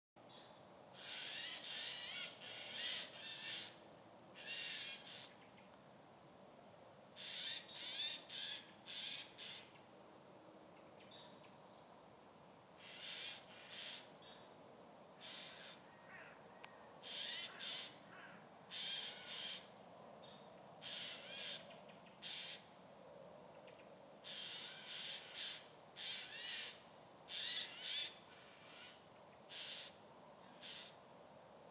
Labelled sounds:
Eurasian Jay (Garrulus glandarius)
- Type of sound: call
- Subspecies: rufitergum
- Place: Rutland, England, United Kingdom
- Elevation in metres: 160
- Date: 2019-02-06 09:31
- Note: Unmodified recording of bird(s) calling from dense cover